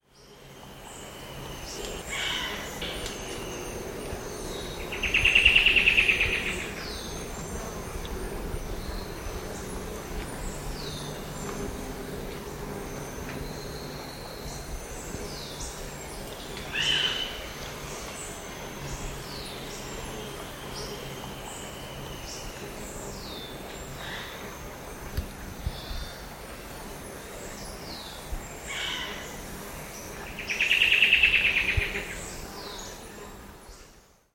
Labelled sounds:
Guianan Cock-of-the-rock (Rupicola rupicola)
- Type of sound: call
- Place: La Escalera, Bolívar, Venezuela
- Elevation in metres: 1400
- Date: 2015-02-09 10:00